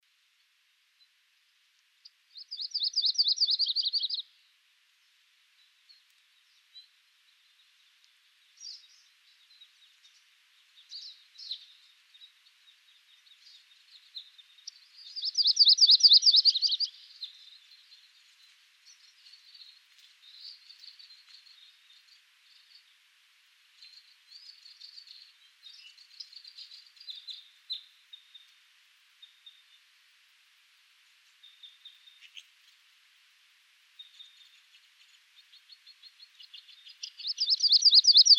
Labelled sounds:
Myrtle Warbler (Setophaga coronata)
- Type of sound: song
- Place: Maligne Lake, Jasper National Park, Alberta, Canada
- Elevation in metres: 1700
- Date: 2014-06-12 09:56
- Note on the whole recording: noted as reasonably pure or pure Myrtle, but in the hybrid zone in general